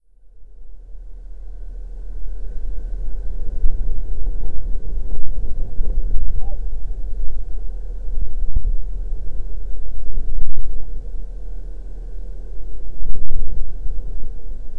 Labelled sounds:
Tundra Swan (Cygnus columbianus)
- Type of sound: nocturnal flight call
- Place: Landsort, Nynäshamn Municipality, Stockholms län, Sweden
- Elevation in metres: 10
- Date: 2021-03-23 04:30